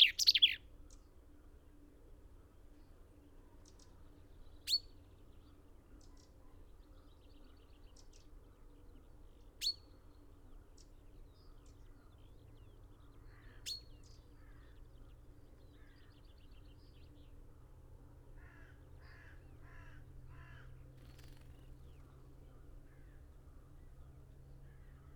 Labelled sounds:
Common Chaffinch (Fringilla coelebs)